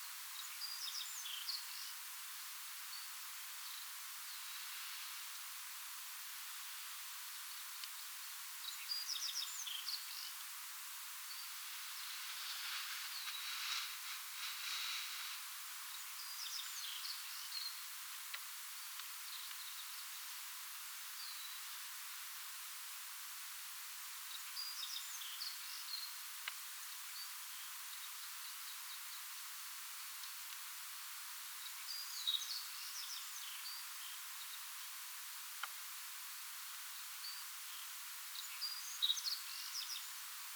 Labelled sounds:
Black-faced Bunting (Emberiza spodocephala)
- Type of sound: song